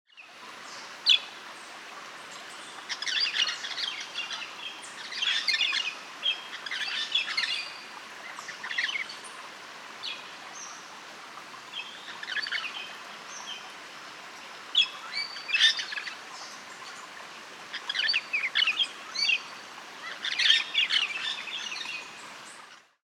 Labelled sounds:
Brown-hooded Parrot (Pyrilia haematotis)
- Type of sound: call
- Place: Altos del Maria area, Panama
- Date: 2015-02-27 8:00